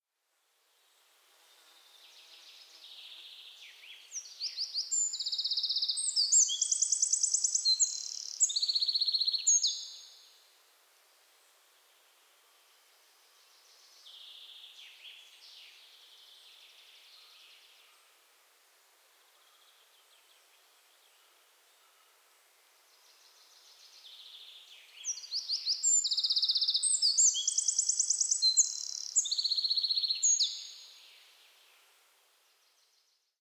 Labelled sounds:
Eurasian Wren (Troglodytes troglodytes)
- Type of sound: song
- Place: Tychy, Mikołów County, śląskie, Poland
- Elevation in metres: 300
- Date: 2020-06-30 19:45
- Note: Beech forest, high pass filter 2000 Hz 6 dB, ZOOM H1n